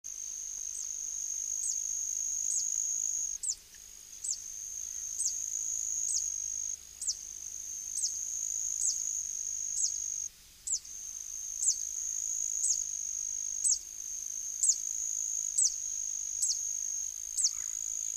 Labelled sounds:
Zitting Cisticola (Cisticola juncidis)
- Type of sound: call, song
- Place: brazo del este, sevilla, andalucía, Spain
- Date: 2016-08-13